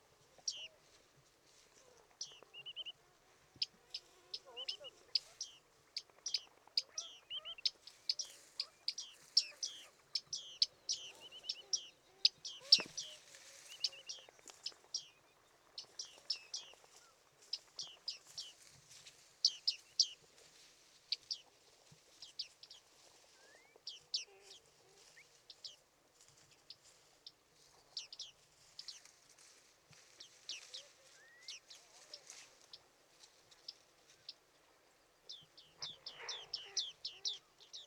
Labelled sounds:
Bearded Reedling (Panurus biarmicus)
- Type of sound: call
- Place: Tsagaan Burgaasanii Hüryee, Zereg, Khovd, Mongolia
- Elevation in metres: 1100
- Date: 2022-09-02 17:30